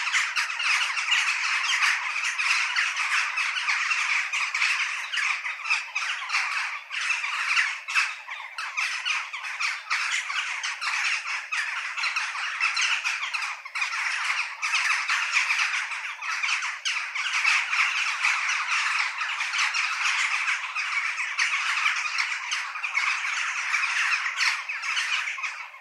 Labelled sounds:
Western Jackdaw (Coloeus monedula)
- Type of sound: call